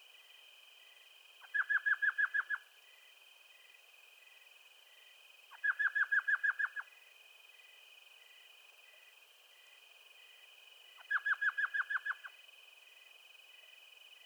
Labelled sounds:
Elf Owl (Micrathene whitneyi)
- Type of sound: song